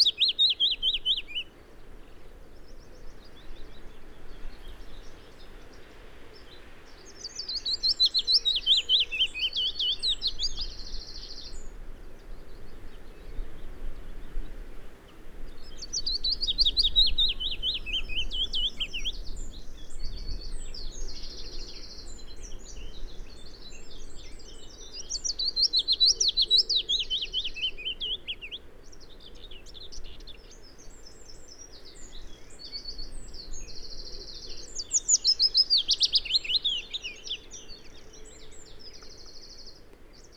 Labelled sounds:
Willow Warbler (Phylloscopus trochilus)
- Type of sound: song